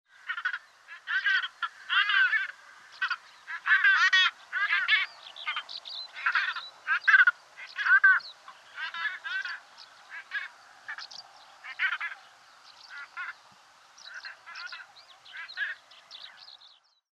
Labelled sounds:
White-bellied Bustard (Eupodotis senegalensis)
- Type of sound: call
- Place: Liben plain, Ethiopia
- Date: 2015-12-13 8:30